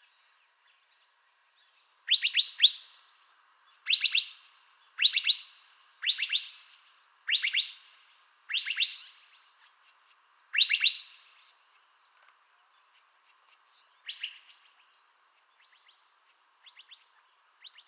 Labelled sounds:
Curve-billed Thrasher (Toxostoma curvirostre)